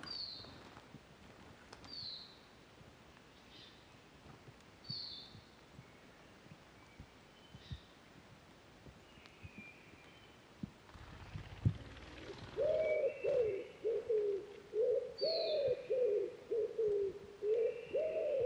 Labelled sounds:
Common Wood Pigeon (Columba palumbus)
- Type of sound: song